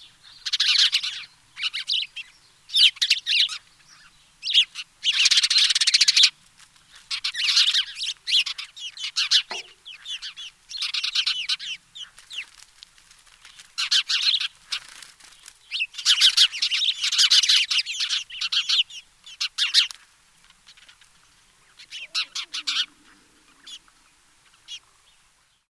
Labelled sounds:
House Sparrow (Passer domesticus)
- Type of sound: song